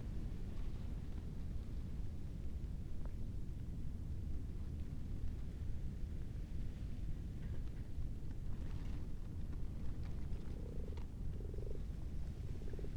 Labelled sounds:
Common Frog (Rana temporaria)
- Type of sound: advertisement call